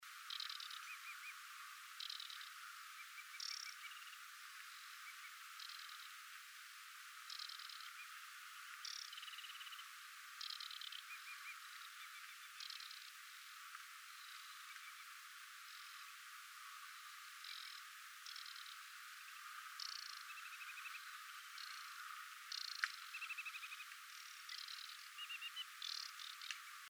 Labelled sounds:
Aquatic Warbler (Acrocephalus paludicola)
- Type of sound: song
- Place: Mscichy, NP Biebzra, Poland
- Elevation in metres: 100
- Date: 2009-07-26 20:30